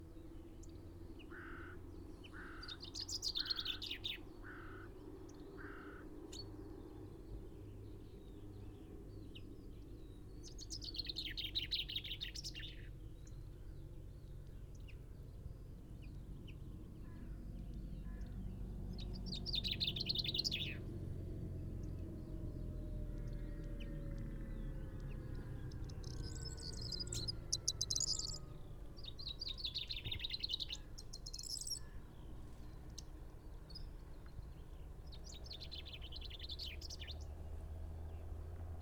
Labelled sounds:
Common Chaffinch (Fringilla coelebs)
- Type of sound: song
- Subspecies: coelebs
- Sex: male
- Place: Ryedale District, (near Helperthorpe), North Yorkshire, England, United Kingdom
- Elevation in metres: 90
- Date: 2019-02-24 08:07